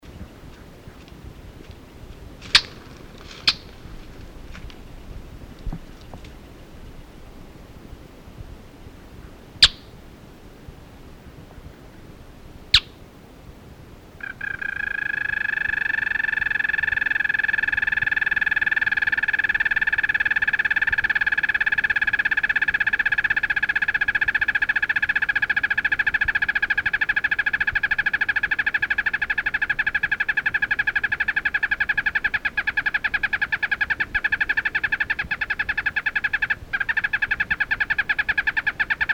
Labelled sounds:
Ash-colored Tapaculo (Myornis senilis)
- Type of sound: song, low trill
- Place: Imbabura: 10 km NW Cuellaje, Cord. de Toisan, Ecuador
- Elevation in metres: 3050
- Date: 1991-09-15 11:30